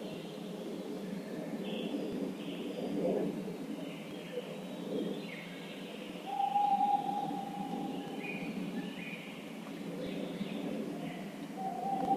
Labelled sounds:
Tawny Owl (Strix aluco)
- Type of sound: song